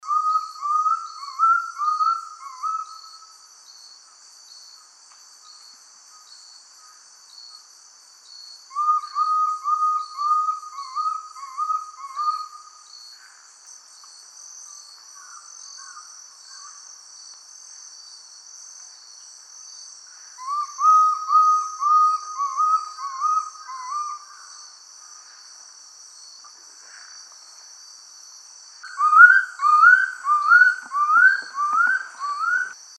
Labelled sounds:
Oriental Bay Owl (Phodilus badius)
- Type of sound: flight call, song
- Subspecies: badius
- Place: Tenegang tributary, Lower Kinabatangan River, Sabah, Borneo, Malaysia
- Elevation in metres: 10
- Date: 2019-03-14 20:09
- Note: three cuts combined